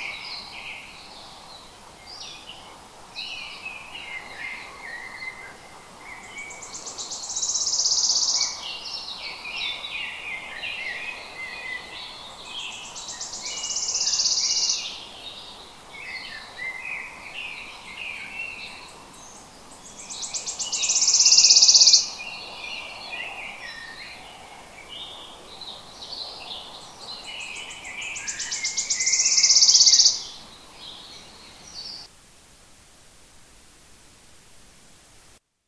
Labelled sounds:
Wood Warbler (Phylloscopus sibilatrix)
- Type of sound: song